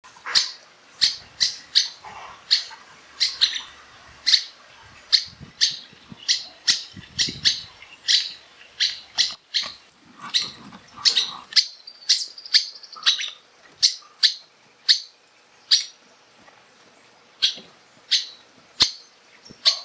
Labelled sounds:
Streaked Flycatcher (Myiodynastes maculatus)
- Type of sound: song
- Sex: female, male
- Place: Reserva do Setor Sítio de Recreio Caraíbas-Goiânia, Goiás, Brazil
- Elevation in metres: 750
- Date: 2018-11-29 10:12